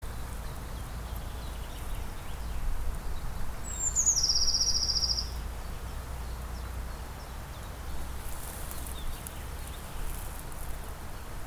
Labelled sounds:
Eurasian Blue Tit (Cyanistes caeruleus)
- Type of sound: song
- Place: Beloretskiy rayon, Respublika Bashkortostan, Russian Federation
- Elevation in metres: 280
- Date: 2016-05-07 08:00